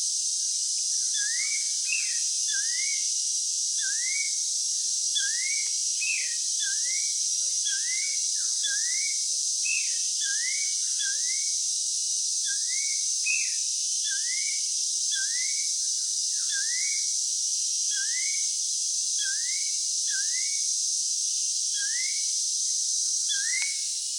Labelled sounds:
White-chested Alethe (Chamaetylas fuelleborni)
- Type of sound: duet